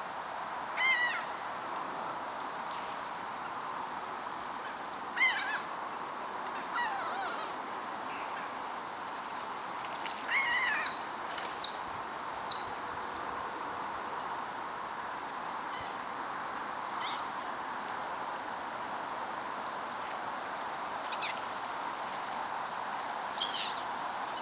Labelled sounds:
Black-headed Gull (Chroicocephalus ridibundus)